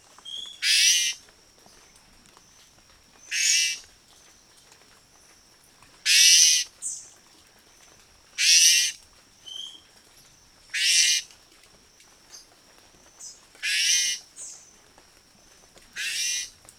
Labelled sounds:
Varied Solitaire (Myadestes coloratus)
- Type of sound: call